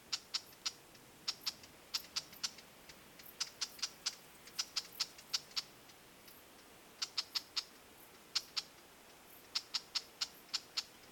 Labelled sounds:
Red-backed Shrike (Lanius collurio)
- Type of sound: alarm call